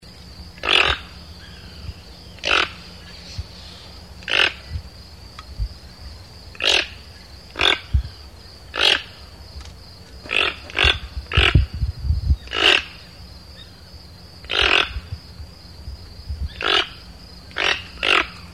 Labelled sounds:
Toco Toucan (Ramphastos toco)
- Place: Catalão, Goiás state, Brazil
- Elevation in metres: 810
- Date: 2007-05-03 10:00